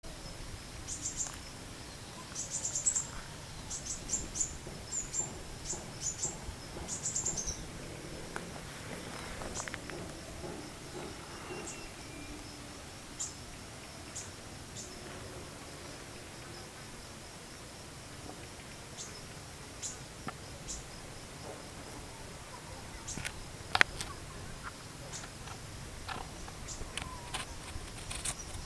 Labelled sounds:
Mrs. Gould's Sunbird (Aethopyga gouldiae)
- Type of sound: call
- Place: Tatkon, Yamethin, Naypyidaw Union Territory, Myanmar
- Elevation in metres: 440
- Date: 2015-10-27 08:30